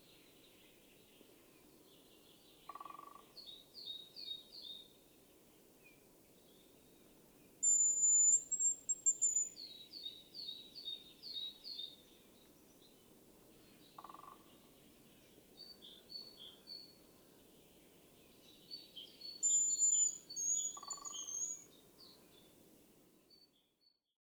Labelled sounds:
Hazel Grouse (Tetrastes bonasia)
- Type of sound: song